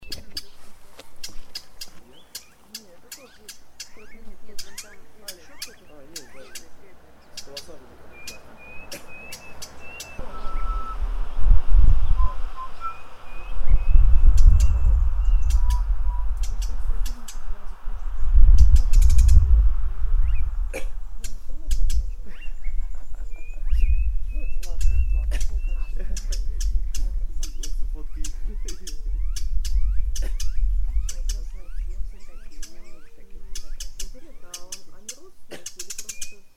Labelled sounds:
Niceforo's Wren (Thryophilus nicefori)
- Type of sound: call
- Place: San Vicente de Chucurí, Santander, Colombia
- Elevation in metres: 1600
- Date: 2015-01-23 07:00